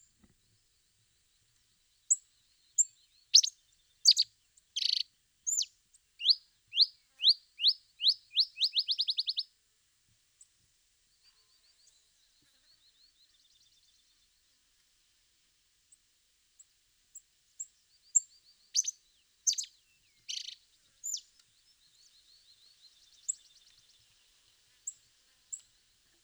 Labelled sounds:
Botteri's Sparrow (Peucaea botterii)